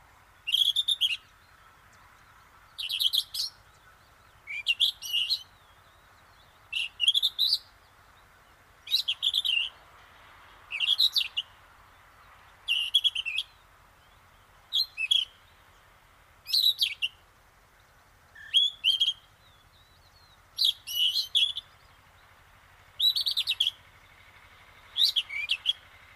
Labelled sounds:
Rufous-tailed Scrub Robin (Cercotrichas galactotes)
- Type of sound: song